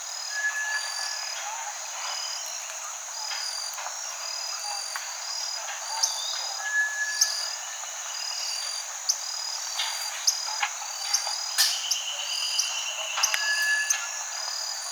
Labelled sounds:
Yellow-browed Tody-Flycatcher (Todirostrum chrysocrotaphum)
- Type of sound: call